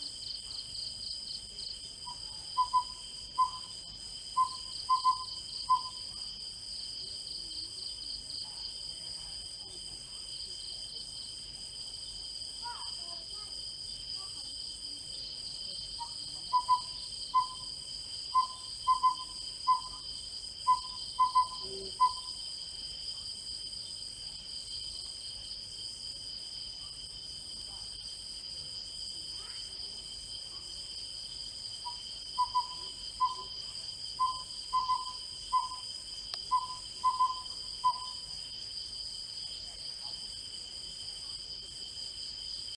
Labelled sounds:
Collared Owlet (Taenioptynx brodiei)
- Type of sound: call